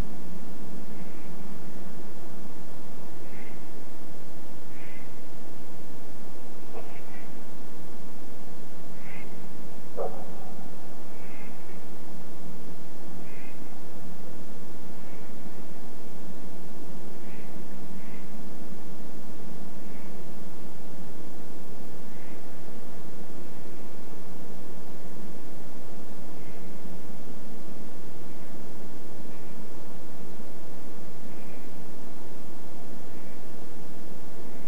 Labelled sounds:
Mallard (Anas platyrhynchos)